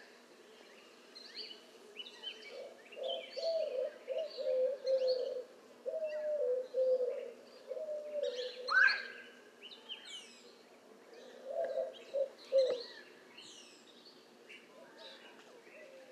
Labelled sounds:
White-winged Dove (Zenaida asiatica)
- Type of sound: song